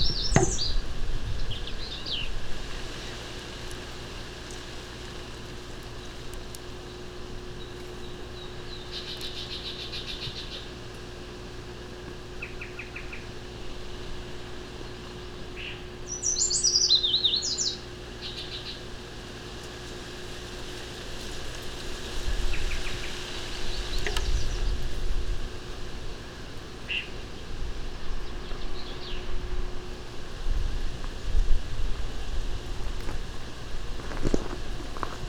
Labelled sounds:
Bell's Vireo (Vireo bellii)
- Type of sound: song